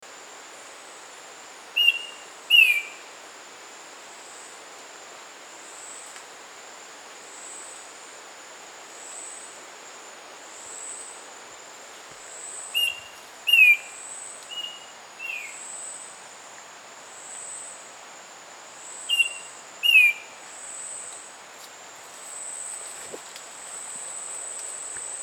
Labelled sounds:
Chestnut-backed Antbird (Poliocrania exsul)
- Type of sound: song
- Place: Anchicayá Nature Camp, Colombia
- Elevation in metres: 850
- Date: 2018-11-18 08:00